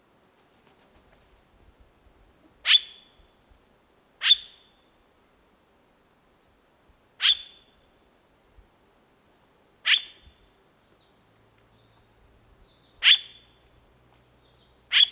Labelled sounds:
Unicolored Jay (Aphelocoma unicolor)
- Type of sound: call